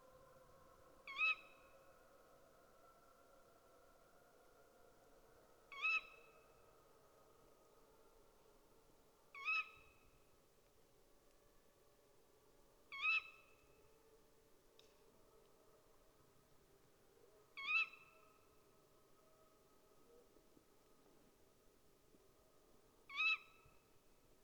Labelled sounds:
Tawny Owl (Strix aluco)
- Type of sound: call